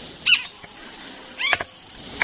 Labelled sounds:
Plain-crowned Spinetail (Synallaxis gujanensis)
- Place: Palumeu, Suriname
- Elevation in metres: 50
- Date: 2006-03-01 07:00